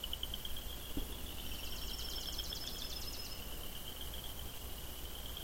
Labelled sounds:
Swamp Sparrow (Melospiza georgiana)
- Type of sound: song
- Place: Wood Buffalo (near Fort McMurray), Division No. 16, Alberta, Canada
- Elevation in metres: 260
- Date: 2016-05-09 23:00
- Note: Is that a swamp sparrow? thanks a lot